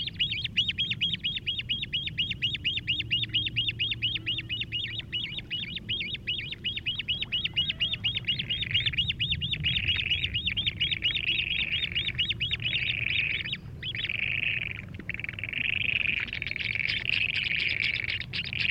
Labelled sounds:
Clark's Grebe (Aechmophorus clarkii)